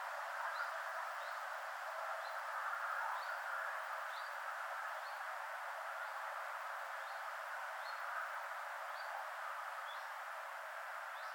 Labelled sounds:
Common Chiffchaff (Phylloscopus collybita)
- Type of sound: call
- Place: Bobingen / Schwettinger -in Bayern, Germany
- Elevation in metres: 516
- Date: 2019-09-30